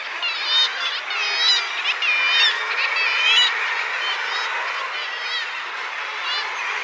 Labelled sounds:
Black-legged Kittiwake (Rissa tridactyla)
- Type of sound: call
- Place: Schleswig-Holstein (near Helgoland), Schleswig-Holstein, Germany
- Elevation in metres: 20
- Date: 2017-06-14 18:00